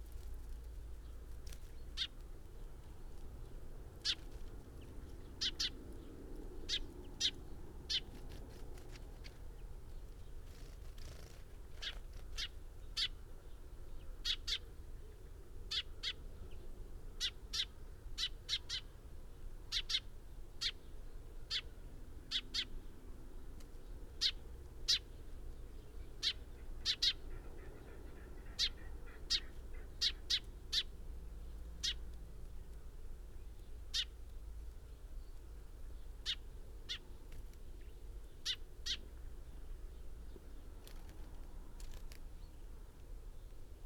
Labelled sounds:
Eurasian Tree Sparrow (Passer montanus)
- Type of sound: call